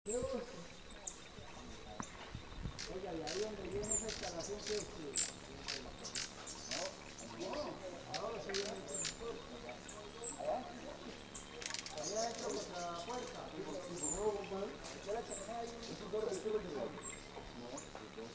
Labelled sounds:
Sierra Nevada Brushfinch (Arremon basilicus)
- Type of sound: song
- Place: El Dorado Lodge, Santa Marta, Magdalena, Colombia
- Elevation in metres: 1900
- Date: 2017-03-27 07:30